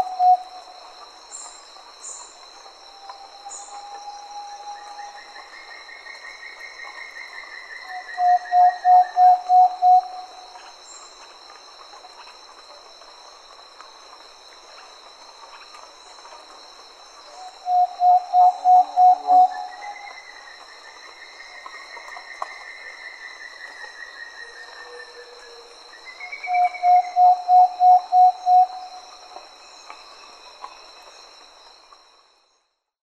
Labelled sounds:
Thrush-like Antpitta (Myrmothera campanisona)
- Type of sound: song